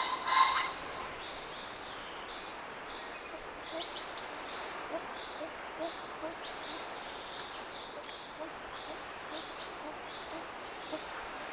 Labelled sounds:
Common Pheasant (Phasianus colchicus)